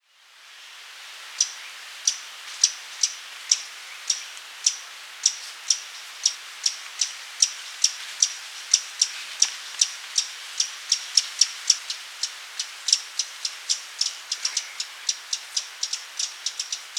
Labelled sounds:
Plain Flowerpecker (Dicaeum minullum)
- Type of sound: alarm call
- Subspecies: olivaceum
- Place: Pha Chong Sai, Muang Yai, Wiang Kaen District, Chiang Rai, Thailand
- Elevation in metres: 650
- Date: 2023-01-28 12:24
- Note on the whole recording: Two agitated individuals in response to playback